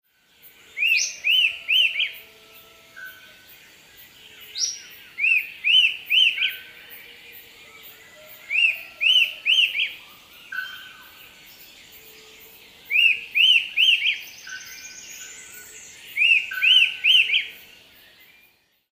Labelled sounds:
Rufous-tailed Attila (Attila phoenicurus)
- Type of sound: song
- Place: São José dos Pinhais, São José dos Pinhais, Paraná, Brazil
- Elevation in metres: 950
- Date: 2014-12-11 06:30